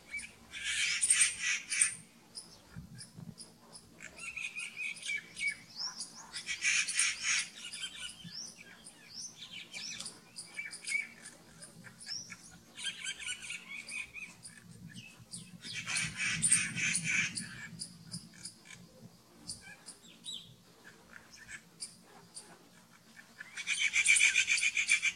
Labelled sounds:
Rufous Treepie (Dendrocitta vagabunda)
- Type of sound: call